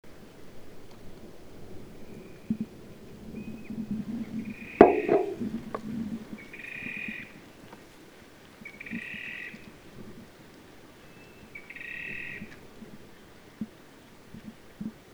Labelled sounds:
Panao Antpitta (Grallaria oneilli)
- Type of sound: song?
- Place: Santa Barbara, Sector San Martin, PN Yanachaga-Chemillen, Pasco, Peru
- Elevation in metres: 3450
- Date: 2010-08-21 16:01
- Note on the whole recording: Recording reffered to in description of taxon/species: Isler et al., "Taxonomic evaluation of the Grallaria rufula (Rufous Antpitta) complex (Aves: Passeriformes: Grallariidae) distinguishes sixteen species", Zootaxa 4817 (1), 2020 Recorded on a CORBIDI expedition